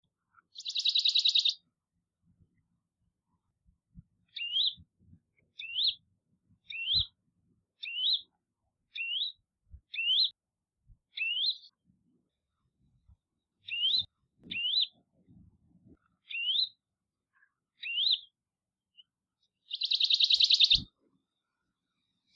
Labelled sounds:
Western Bonelli's Warbler (Phylloscopus bonelli)
- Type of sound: song
- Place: Zone, Provincia di Brescia, Lombardia, Italy
- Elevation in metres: 1100
- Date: 2019-05-15 15:00